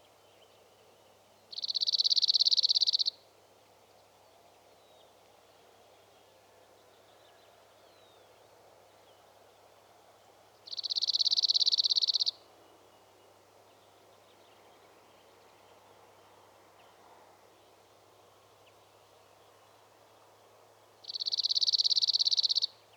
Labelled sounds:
Cirl Bunting (Emberiza cirlus)
- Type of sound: song